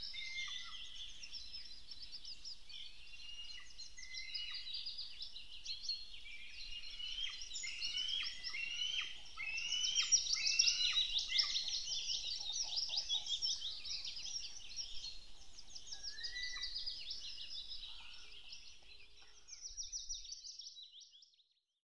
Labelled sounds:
White-tailed Eagle (Haliaeetus albicilla)
- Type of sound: begging call